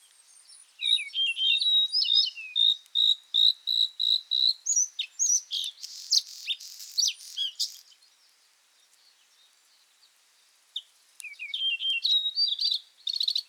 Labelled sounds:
Bluethroat (Luscinia svecica)
- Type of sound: song
- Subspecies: svecica
- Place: Parfenovka, Irkutsky District, Irkutskaya oblast', Russian Federation
- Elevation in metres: 420
- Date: 2019-06-17 05:00